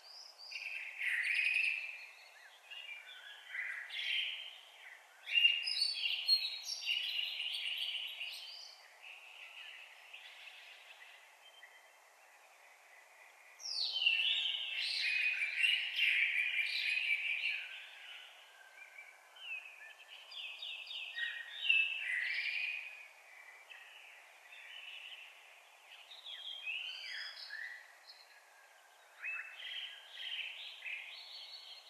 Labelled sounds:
Chinese Blackbird (Turdus mandarinus)